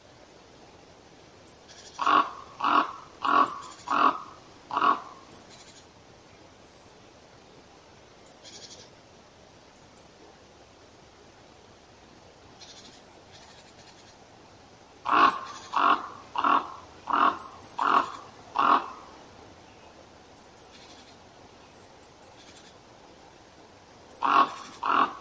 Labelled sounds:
Northern Raven (Corvus corax)
- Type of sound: call